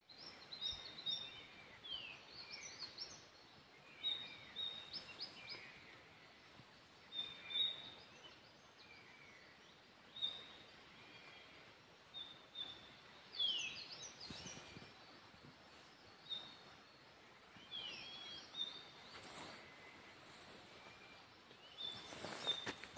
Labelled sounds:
Waller's Starling (Onychognathus walleri)
- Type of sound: call
- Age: adult
- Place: Magamba, west usambara, Tanzania
- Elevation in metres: 1700
- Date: 2022-11-12 17:47